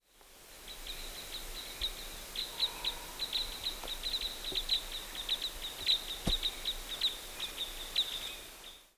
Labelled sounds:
Red Crossbill (Loxia curvirostra)
- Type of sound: flight call
- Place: Väänikvere, Tartu Parish, Tartu maakond, Estonia
- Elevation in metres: 60
- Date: 2020-01-31 09:30
- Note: n8 flight